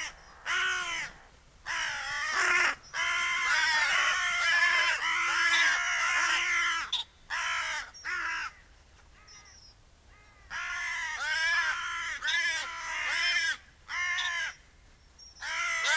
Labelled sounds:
Carrion Crow (Corvus corone)